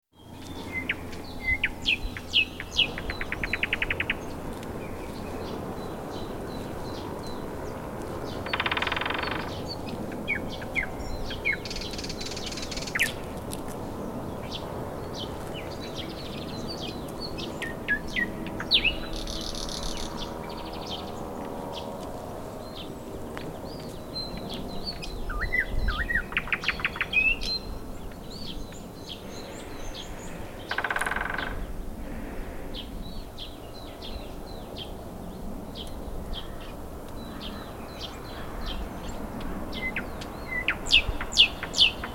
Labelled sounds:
Thrush Nightingale (Luscinia luscinia)
- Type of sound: song
- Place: Zemi Valley, Cappadocia, Turkey
- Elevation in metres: 1100
- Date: 2007-04-27 08:00
- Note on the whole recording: Same bird as XC25599. The noise of a microlight and gas cylinders from hot air balloons in the background